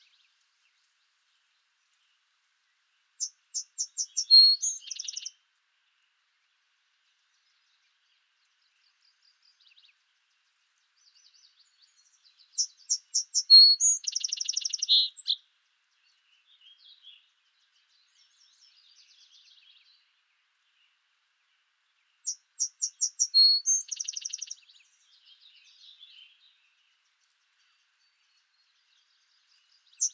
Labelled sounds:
Song Sparrow (Melospiza melodia)
- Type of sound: song